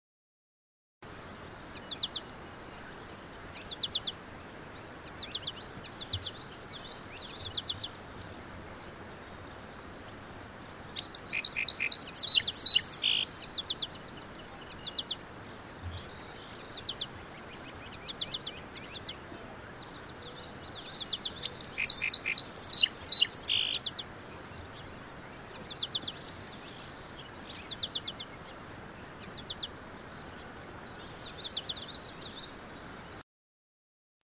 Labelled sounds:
American Goldfinch (Spinus tristis)
- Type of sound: flight call
- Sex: male
- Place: Harmony (near Ashville), Chautauqua County, New York, United States
- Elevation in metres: 440
- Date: 2023-06-24 07:00
- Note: 64° Overcast, Light Rain off-and-on, Wind 1 on the Beaufort Scale Roadside with shrubby edge with wooded patches here and there High Pass Filter Used at 250 Hz, Normalized to -3dB. Background Species: Song Sparrow, Common Yellowthroat, Great-crested Flycatcher